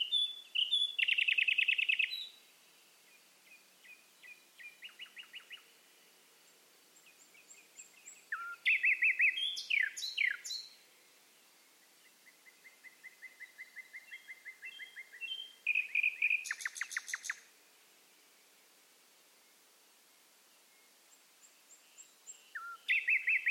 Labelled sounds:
Common Nightingale (Luscinia megarhynchos)
- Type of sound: song